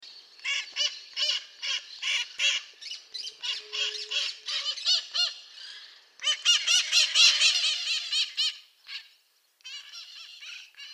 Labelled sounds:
Mitred Parakeet (Psittacara mitratus)
- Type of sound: call
- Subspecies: mitratus
- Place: Reserva Paraba Frente Roja (Armonia), Departamento de Cochabamba, Bolivia
- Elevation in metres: 1500
- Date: 2021-11-21 08:44